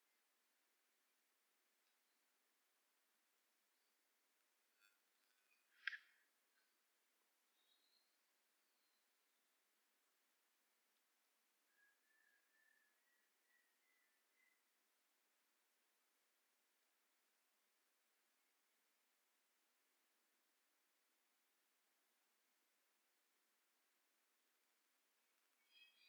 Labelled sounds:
Golden Pheasant (Chrysolophus pictus)
- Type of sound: call